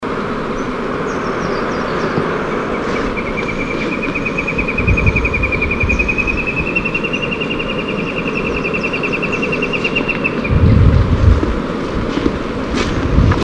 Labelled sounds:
Tyrannine Woodcreeper (Dendrocincla tyrannina)
- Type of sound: song
- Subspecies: tyrannina
- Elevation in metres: 2035
- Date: 1991-08-23 06:00